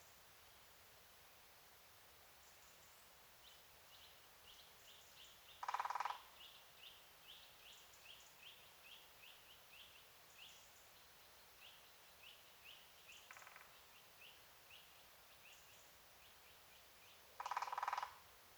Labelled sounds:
Great Spotted Woodpecker (Dendrocopos major)